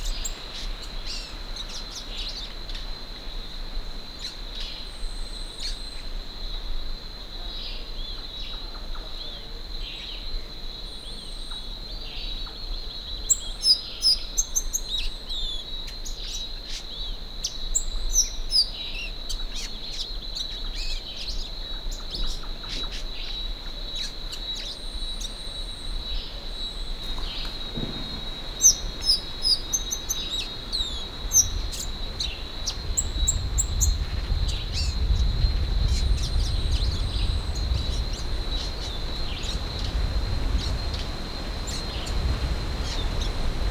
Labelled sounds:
Scaly-breasted Hummingbird (Phaeochroa cuvierii)
- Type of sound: song